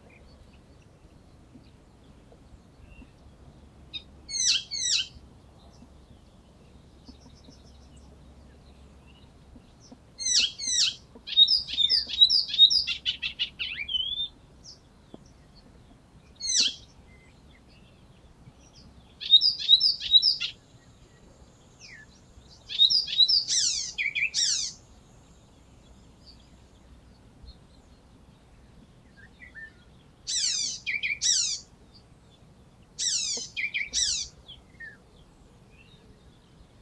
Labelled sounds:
Icterine Warbler (Hippolais icterina)
- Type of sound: song